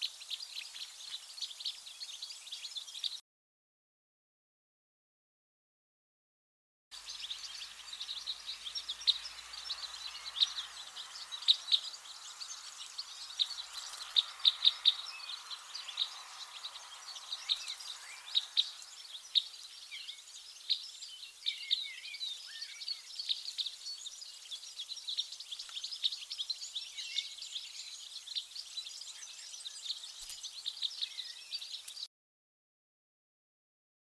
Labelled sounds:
Red Crossbill (Loxia curvirostra)